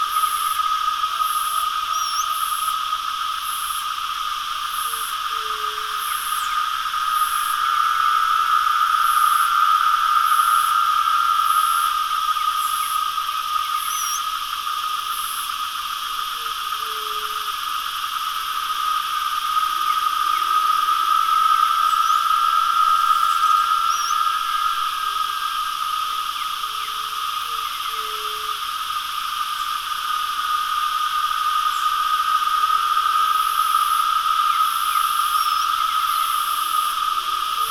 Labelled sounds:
Crested Becard (Pachyramphus validus)
- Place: General Obligado, Santa Fe, Argentina
- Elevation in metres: 50
- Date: 2022-01-11 07:30